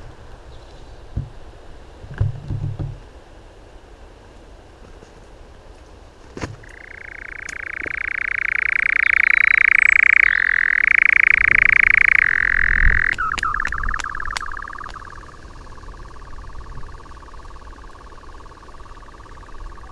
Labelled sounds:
European Nightjar (Caprimulgus europaeus)